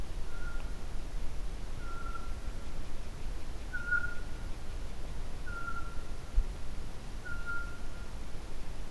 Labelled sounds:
Eurasian Pygmy Owl (Glaucidium passerinum)
- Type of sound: song
- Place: Görlitz (near Rietschen), Dresden, Sachsen, Germany
- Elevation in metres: 150
- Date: 2017-08-04 04:30